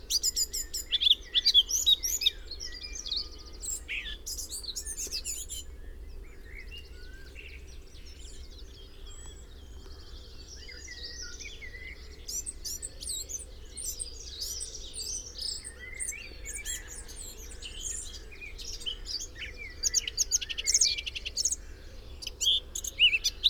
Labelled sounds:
Eurasian Blackcap (Sylvia atricapilla)
- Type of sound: song
- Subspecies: atricapilla
- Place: Ryedale District (near West Lutton), North Yorkshire, England, United Kingdom
- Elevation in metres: 100
- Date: 2018-05-05 06:36